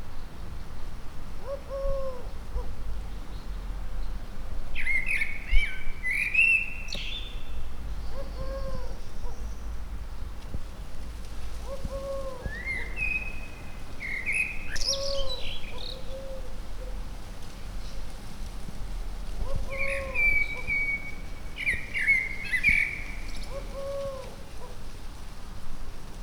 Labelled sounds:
Common Blackbird (Turdus merula)
- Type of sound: song